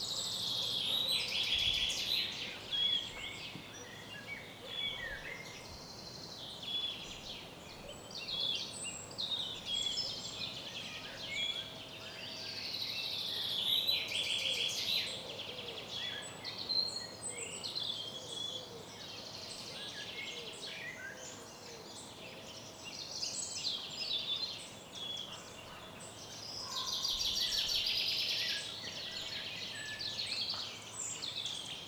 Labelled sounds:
Common Chaffinch (Fringilla coelebs)
- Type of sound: song